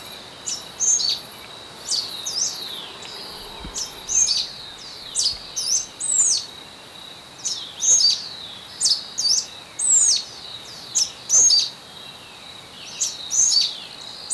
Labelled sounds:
White-naped Brushfinch (Atlapetes albinucha)
- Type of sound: dawn song